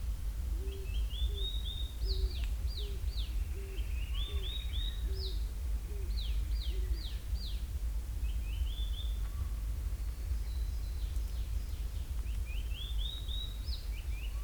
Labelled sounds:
Masked Gnatcatcher (Polioptila dumicola)
- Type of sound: song
- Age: adult
- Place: Hidrolândia, Mata do bacuri - Goiás, Brazil
- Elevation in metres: 750
- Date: 2023-06-18 7:49
- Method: in the hand